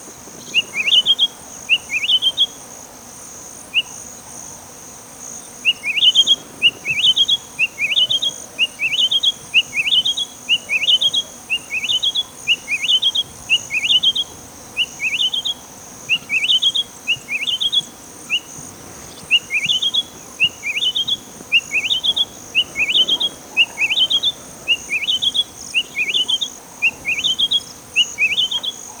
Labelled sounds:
Yellow-throated Longclaw (Macronyx croceus)
- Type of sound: song
- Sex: male
- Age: adult
- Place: Ruma (near Kwoyo), Central, Homa Bay County, Kenya
- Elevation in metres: 1200
- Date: 2023-06-02 16:00